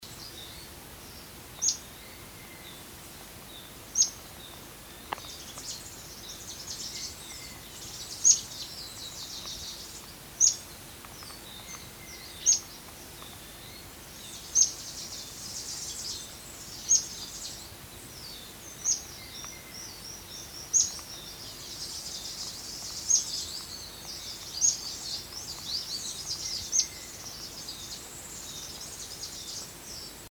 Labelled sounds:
White-browed Spinetail (Hellmayrea gularis)
- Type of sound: call
- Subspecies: gularis
- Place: Zamora-Chinchipe: camp on Ventanilla-Christopher Parson trail, Reserva Tapichalaca, Ecuador
- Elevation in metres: 2450
- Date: 2005-09-07 06:15